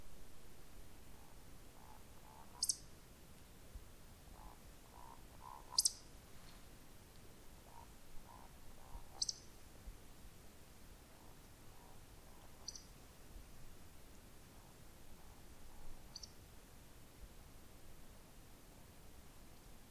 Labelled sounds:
Eurasian Woodcock (Scolopax rusticola)
- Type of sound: flight call, song
- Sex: male
- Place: Stolowe Mts. National Park, near Kudowa-Zdroj, Poland
- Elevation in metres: 700
- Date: 2016-05-22 03:30